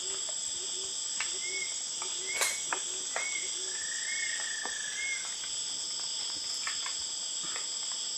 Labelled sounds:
Sclater's Antwren (Myrmotherula sclateri)
- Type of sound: song
- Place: Rio Tupana, AM, Brazil
- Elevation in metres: 20
- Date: 2018-05-03 07:30